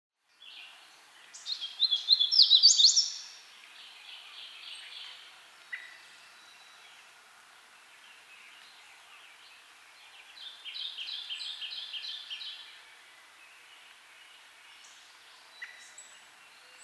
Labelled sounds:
Hooded Warbler (Setophaga citrina)
- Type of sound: song
- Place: Mammoth Cave National Park, Kentucky, United States
- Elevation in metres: 280
- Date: 2013-05-23 06:46